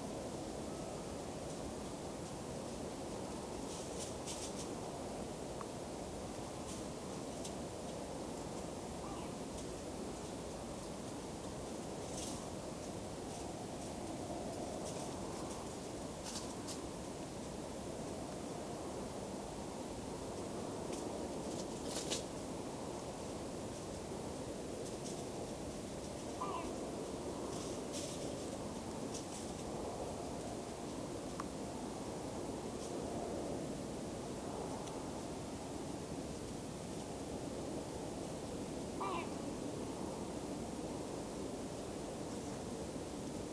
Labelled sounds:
Eurasian Bittern (Botaurus stellaris)
- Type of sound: nocturnal flight call